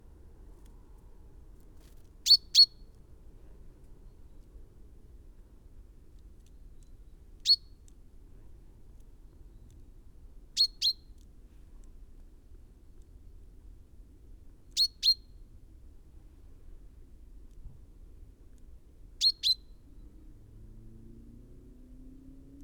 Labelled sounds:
Common Chaffinch (Fringilla coelebs)
- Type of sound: call
- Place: Ryedale (near West Lutton), North Yorkshire, England, United Kingdom
- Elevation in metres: 100
- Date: 2015-02-02 08:13